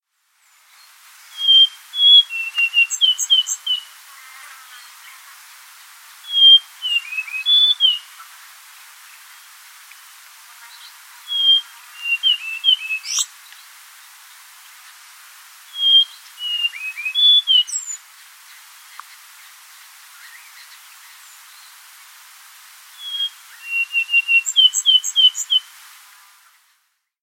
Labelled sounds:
Brown Scrub Robin (Cercotrichas signata)
- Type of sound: song
- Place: Near Martindale, Eastern Cape, South Africa
- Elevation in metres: 240
- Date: 2017-06-03 09:01
- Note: Calling from inside thick bush in a valley